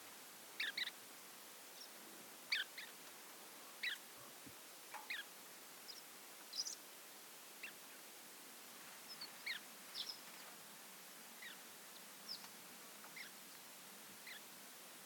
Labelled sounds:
Chestnut-collared Longspur (Calcarius ornatus)
- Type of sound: call, flight call
- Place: Casner Tank, Coconino County, Arizona, United States
- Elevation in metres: 1800
- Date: 2014-11-21 12:15
- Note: At least two birds in flight, coming in to tank with Horned Lark flock